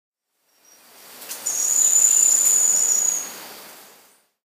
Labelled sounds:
Ochre-collared Piculet (Picumnus temminckii)
- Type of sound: song
- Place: Guarau, Peruibe, Sao Paulo, Brazil
- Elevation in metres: 30
- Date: 2021-06-03 06:46
- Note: One burst of natural song thru Audiomoth. High pass filter for surf noise